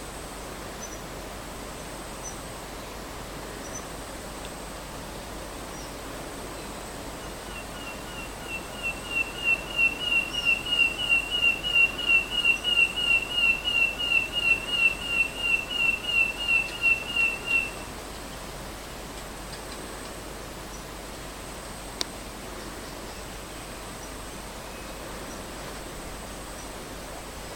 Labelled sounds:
Common Cicadabird (Edolisoma tenuirostre)